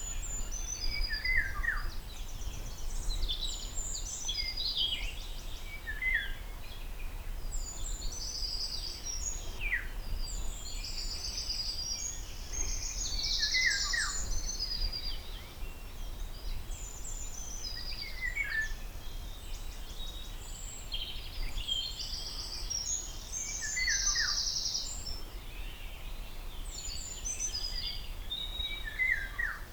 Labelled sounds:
Eurasian Golden Oriole (Oriolus oriolus)
- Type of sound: song